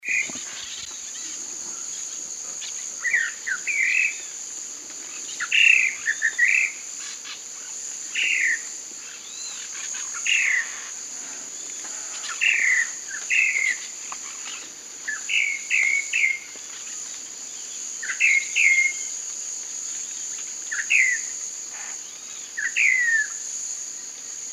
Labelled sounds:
Tropical Mockingbird (Mimus gilvus)
- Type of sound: song
- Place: Roraima. RR-319, c. 150 km NE of Boa Vista, Brazil
- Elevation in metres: 110
- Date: 2001-07-12 10:20
- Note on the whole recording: cerrado-type vegetation with 5-6m high bushy trees - natural song of single bird c.15m away in tree beside road